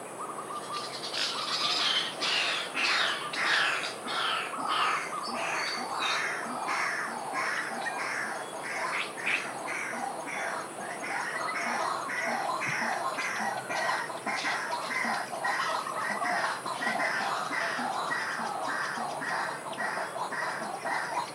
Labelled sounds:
White-breasted Waterhen (Amaurornis phoenicurus)
- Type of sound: song
- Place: Kota Kinabalu District (near Kota Kinabalu), Bahagian Pantai Barat, Sabah, Malaysia
- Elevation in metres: 0
- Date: 2023-02-06 17:40
- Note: dense reeds and bamboos